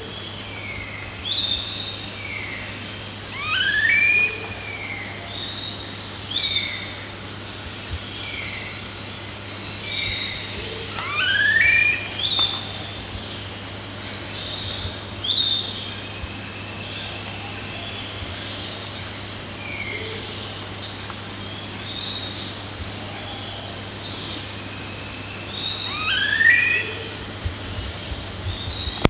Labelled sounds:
Black-faced Cotinga (Conioptilon mcilhennyi)
- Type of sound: song
- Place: Cocha Cashu Biological Station, Manu National Park, Peru
- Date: 2001-10-02
- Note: series three loud crisp songs. Habitat: Evergreen lowland forest, Flood plain forest. Ref: CC12A655